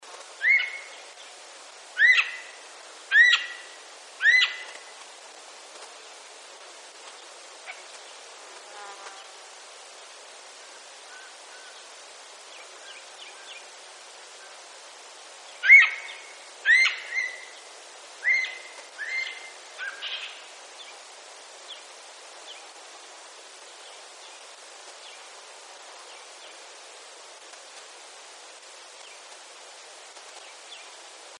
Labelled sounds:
Canada Jay (Perisoreus canadensis)
- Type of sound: call
- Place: Birch Creek, Alaska, United States
- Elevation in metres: 420
- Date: 2013-07-06 10:13